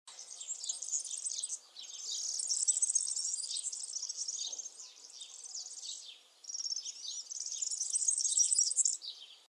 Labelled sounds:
European Serin (Serinus serinus)
- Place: São Facundo, Abrantes, Portugal
- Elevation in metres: 220
- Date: 2012-05-05 10:30